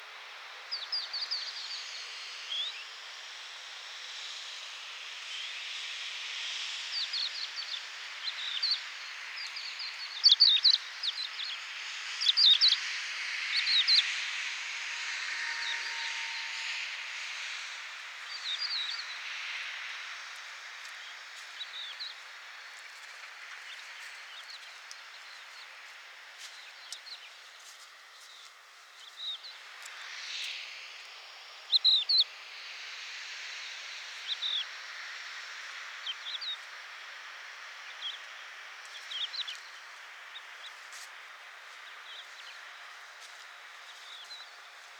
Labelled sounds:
Crested Lark (Galerida cristata)
- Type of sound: flight call, song
- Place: Corbreuse, Essonne, Île-de-France, France
- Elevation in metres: 150
- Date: 2020-01-18 09:00